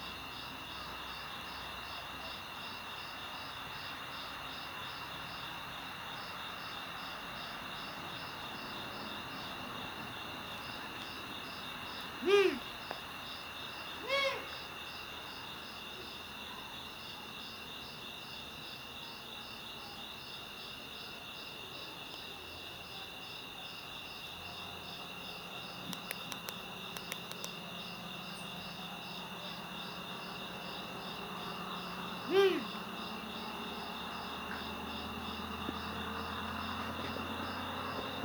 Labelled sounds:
Spotted Eagle-Owl (Bubo africanus)
- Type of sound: call
- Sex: female, male
- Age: adult
- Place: Xanadu Farm, Lusaka, Zambia
- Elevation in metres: 1300
- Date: 2021-10-18 17:00
- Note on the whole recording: Male and Female calling to Juvenile outside of its nest on the ground. The parents protecting and feeding their youngster which was playing dead on the ground, but later stood up perfectly healthy